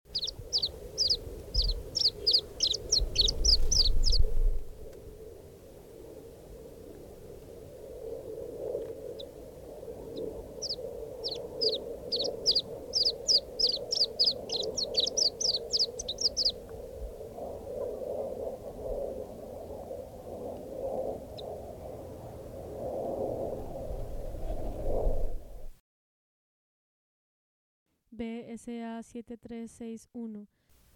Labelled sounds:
Glossy Flowerpiercer (Diglossa lafresnayii)